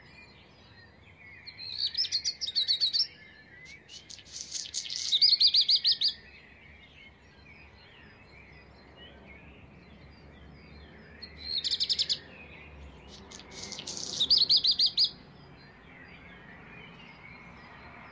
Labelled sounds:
Black Redstart (Phoenicurus ochruros)
- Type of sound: song